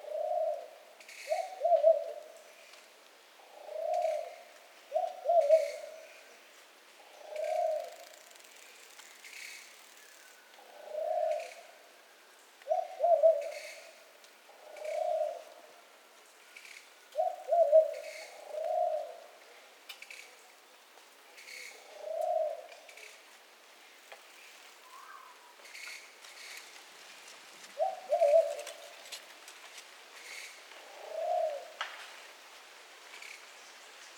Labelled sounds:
Plumbeous Pigeon (Patagioenas plumbea)